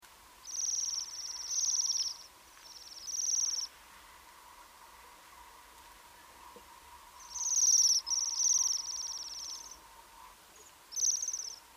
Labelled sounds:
Bohemian Waxwing (Bombycilla garrulus)
- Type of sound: call
- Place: Sikory by Narew river, Poland
- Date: 2011-03-28 17:40